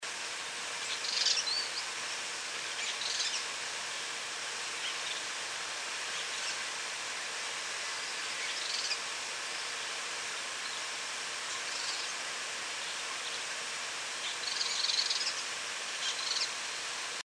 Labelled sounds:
Crested Becard (Pachyramphus validus)
- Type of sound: song
- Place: Bopiranga, Itanhaém, São Paulo, Brazil
- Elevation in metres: 10
- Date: 1989-12-02 7:30